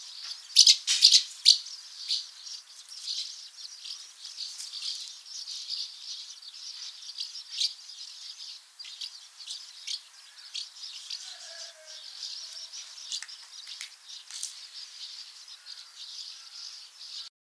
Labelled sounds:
Common House Martin (Delichon urbicum)